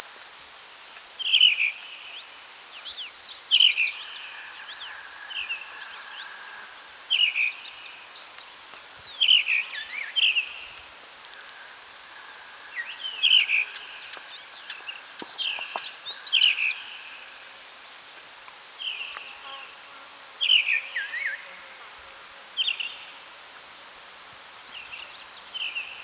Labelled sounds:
Blackstart (Oenanthe melanura)
- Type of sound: song
- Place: Wadi Salvadora, Israel
- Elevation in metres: -140
- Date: 2016-04-10 08:00